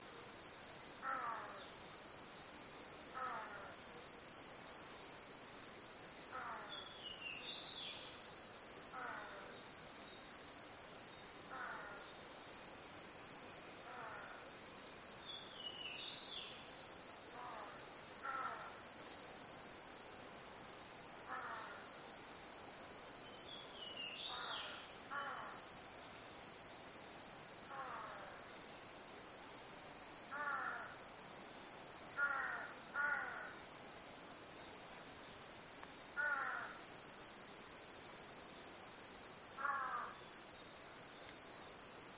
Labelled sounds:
Large-billed Crow (Corvus macrorhynchos)
- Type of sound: song
- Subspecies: macrorhynchos
- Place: Bukapiting, Alor Island, Nusa Tenggara, Indonesia
- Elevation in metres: 10
- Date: 2012-08-06 07:30